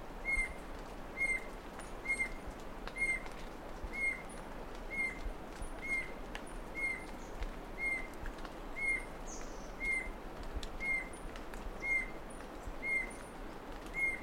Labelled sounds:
White-bellied Antpitta (Grallaria hypoleuca)
- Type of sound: song - call - song